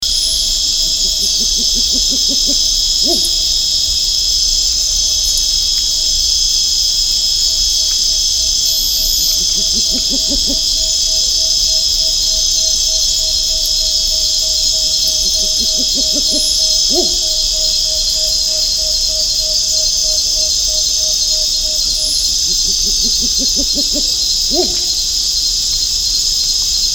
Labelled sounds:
Black-banded Owl (Strix huhula)
- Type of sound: call
- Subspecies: huhula
- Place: José Miguel de Velasco, Santa Cruz Department, Bolivia
- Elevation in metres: 170
- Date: 2017-04-04 19:30